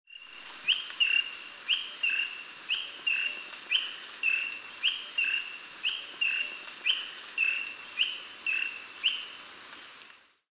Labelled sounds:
Greater Honeyguide (Indicator indicator)
- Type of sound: song
- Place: Kasanka National Park, Northern Province, Zambia
- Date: 2016-09-23 06:30